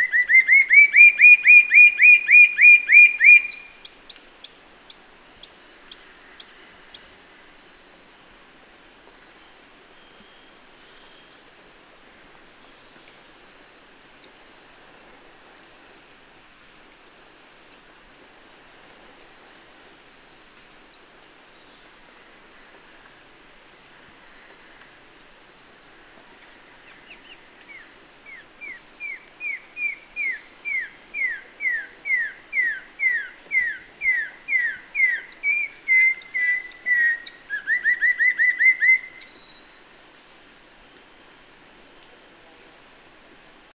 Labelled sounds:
Lemon-spectacled Tanager (Chlorothraupis olivacea)
- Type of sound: song